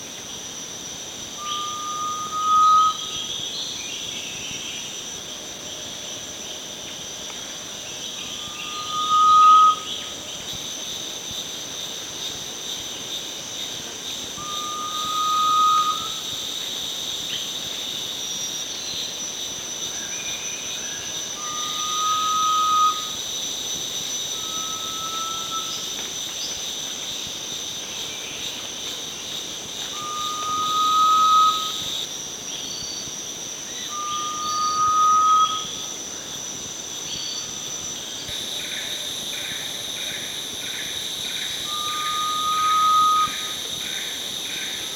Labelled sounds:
Garnet Pitta (Erythropitta granatina)
- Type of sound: song
- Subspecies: coccinea
- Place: Jerantut District (near Jerantut), Pahang, Malaysia
- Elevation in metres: 110
- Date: 1984-04-29 11:00
- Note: Two birds on forest floor with dense, tangled rattans. In forest between Gua Telinga and Belau Hide